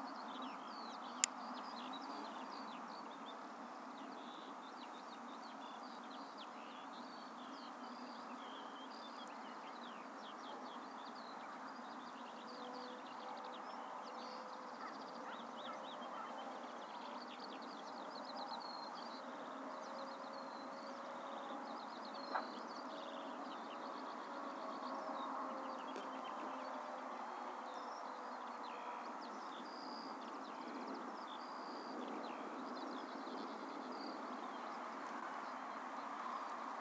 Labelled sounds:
Eurasian Skylark (Alauda arvensis)